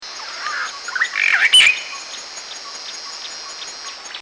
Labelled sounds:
Rüppell's Starling (Lamprotornis purpuroptera)
- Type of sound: call
- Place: Mihingo Lodge, Lake Mburo NP, Uganda
- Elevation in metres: 1322
- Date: 2010-03-30 15:00